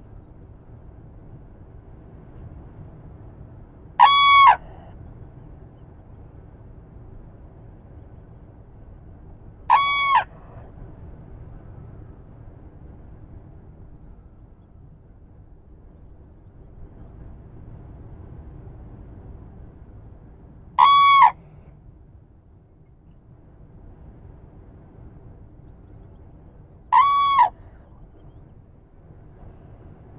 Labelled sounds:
Common Crane (Grus grus)
- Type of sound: call